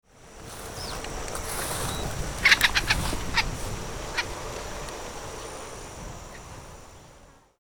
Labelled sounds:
South American Snipe (Gallinago paraguaiae)
- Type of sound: call
- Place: Sinnamary, savanes de la piste de St Elie, French Guiana
- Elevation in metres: 9
- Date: 2011-04-01